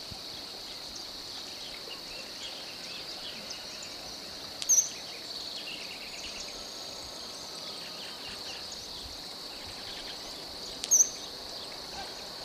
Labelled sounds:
White-headed Marsh Tyrant (Arundinicola leucocephala)
- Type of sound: song